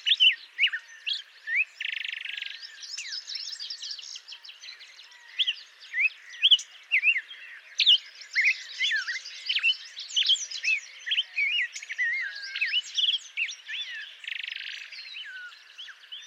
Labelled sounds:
Black-headed Grosbeak (Pheucticus melanocephalus)
- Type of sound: song